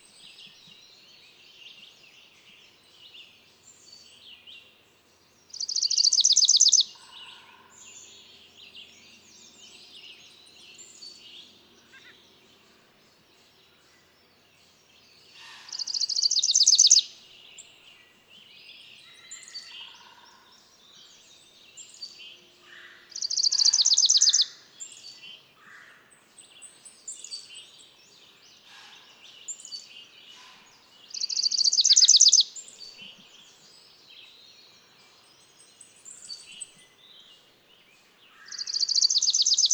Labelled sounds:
Cerulean Warbler (Setophaga cerulea)